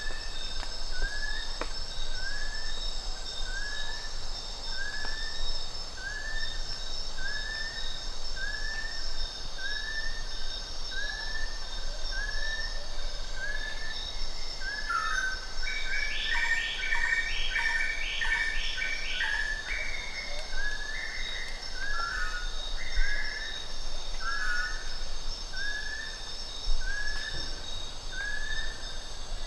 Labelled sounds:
Rufous-collared Kingfisher (Actenoides concretus)
- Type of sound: song